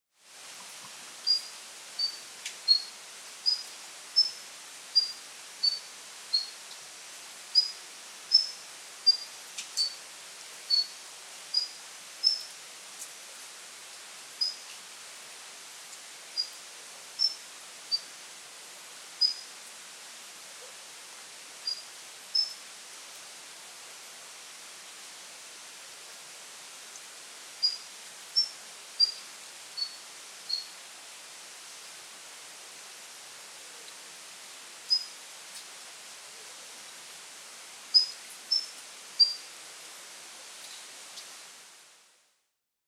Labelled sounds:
Friendly Fantail (Rhipidura albolimbata)
- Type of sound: call
- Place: Bilbilokabip, Ok Tedi headwaters, Western Province, Papua New Guinea
- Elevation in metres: 1800
- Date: 2013-02-17 11:15